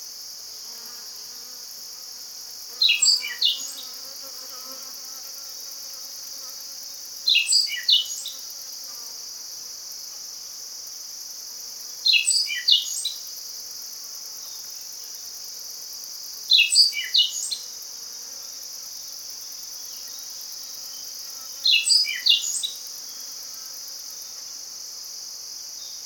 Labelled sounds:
Orange-billed Nightingale-Thrush (Catharus aurantiirostris)
- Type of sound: song